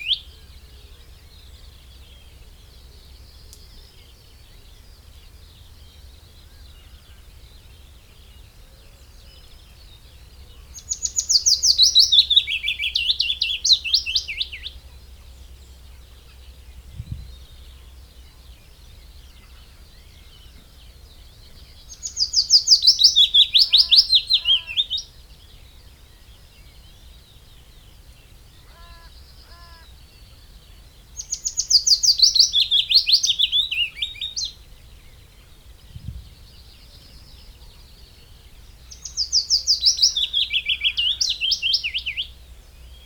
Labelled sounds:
Willow Warbler (Phylloscopus trochilus)
- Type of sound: song